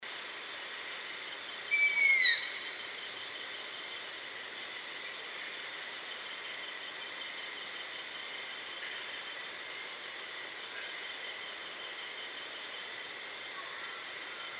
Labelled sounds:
Striped Owl (Asio clamator)
- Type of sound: Song
- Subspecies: clamator
- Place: Brazil São Paulo city, Brazil
- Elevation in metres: 790
- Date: 2003-07-23 22:30